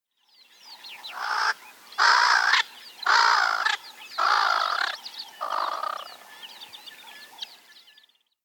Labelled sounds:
Swainson's Spurfowl (Pternistis swainsonii)
- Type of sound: song
- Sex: male
- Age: adult
- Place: Just N of Satara Rest Camp, Kruger National Park, Mpumalanga, South Africa
- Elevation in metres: 280
- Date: 1994-12-01 06:45
- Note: A single adult male uttering coarse, rasping crowing song phrase from a tree stump about 1 m high, in open savanna. Original analogue recording digitized; modified slightly, using high pass filtering, as well as slight amplification